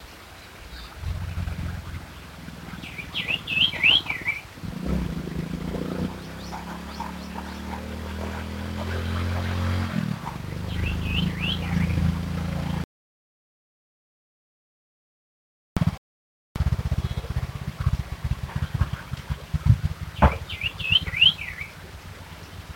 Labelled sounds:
Brown-cheeked Fulvetta (Alcippe poioicephala)
- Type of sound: song
- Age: adult
- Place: Nilgiris, Tamil Nadu, India
- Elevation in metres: 2000
- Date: 2020-11-11 09:00